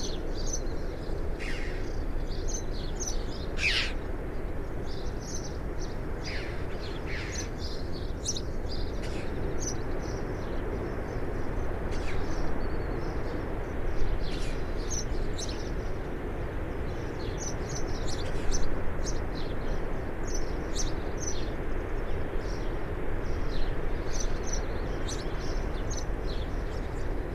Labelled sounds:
Red-billed Chough (Pyrrhocorax pyrrhocorax)